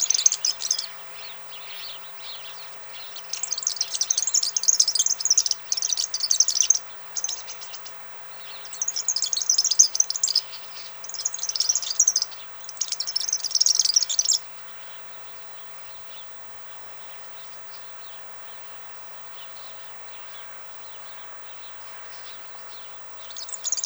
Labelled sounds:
Common Grasshopper Warbler (Locustella naevia)
- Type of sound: song